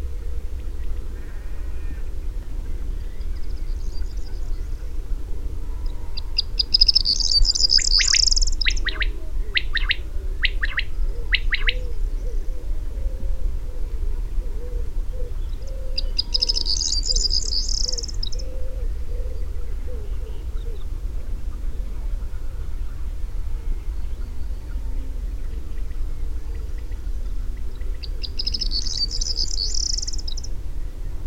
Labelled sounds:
Common Quail (Coturnix coturnix)
- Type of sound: call